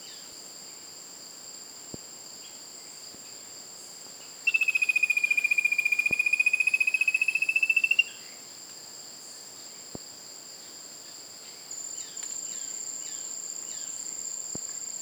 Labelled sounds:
Rufous-capped Antthrush (Formicarius colma)